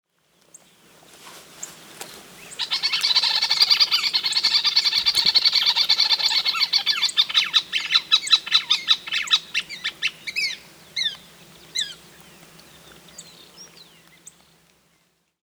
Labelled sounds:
Suiriri Flycatcher (Suiriri suiriri)
- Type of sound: canto
- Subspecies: burmeisteri
- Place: Estrada, Sao Domingos-GO, Goiás, Brazil
- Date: 2017-12-15 07:45